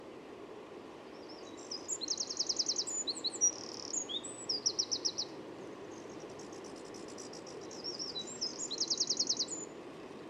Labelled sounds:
Eurasian Wren (Troglodytes troglodytes)
- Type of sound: song
- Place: Carolles, Manche, Normandie, France
- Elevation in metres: 60
- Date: 2022-04-01 10:00